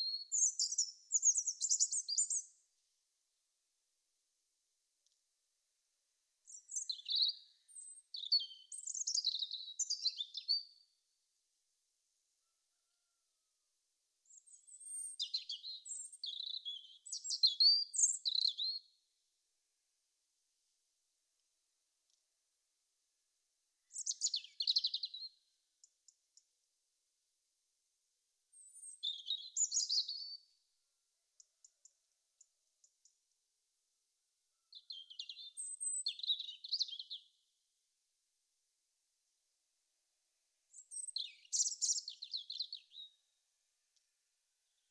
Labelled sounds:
European Robin (Erithacus rubecula)
- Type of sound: song